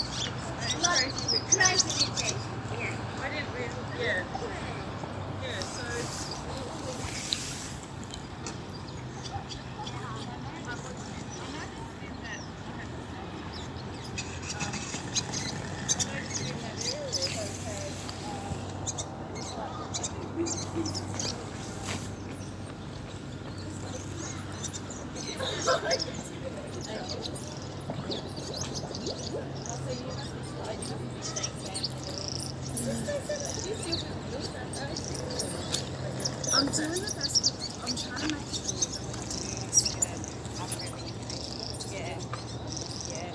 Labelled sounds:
Welcome Swallow (Hirundo neoxena)
- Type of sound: song